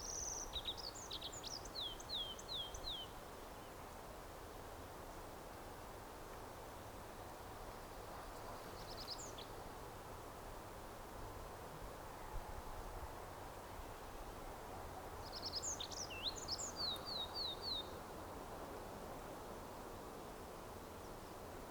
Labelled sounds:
Olive-backed Pipit (Anthus hodgsoni)
- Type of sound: song